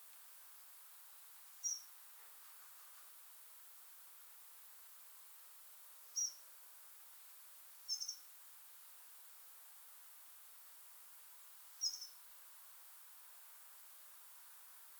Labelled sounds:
Dunnock (Prunella modularis)
- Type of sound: call